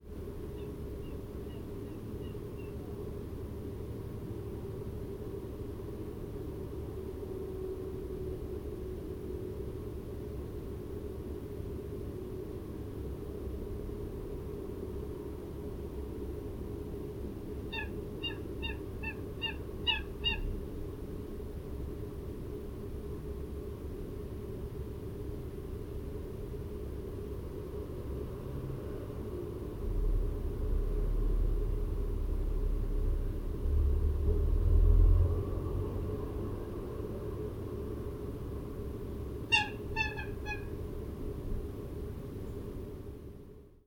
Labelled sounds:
Eurasian Coot (Fulica atra)
- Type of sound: nocturnal flight call
- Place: Gurranabraher, Cork City, County Cork, Ireland
- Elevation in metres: 70
- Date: 2020-04-15 02:42
- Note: Calls from a Eurasian Coot migrating over my garden at 2.42am. The bird can be heard calling in the distance at first, getting closer to the microphone for the latter two bursts of call. Amplification and noise reduction applied in Audacity